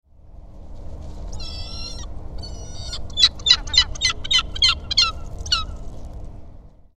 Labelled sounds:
Yellow-legged Gull (Larus michahellis)
- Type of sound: call, juvenile long call
- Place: Enseada de Espiñeiro, Arousa, Pontevedra, Galicia, Spain
- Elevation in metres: 0
- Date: 2022-07-28 09:00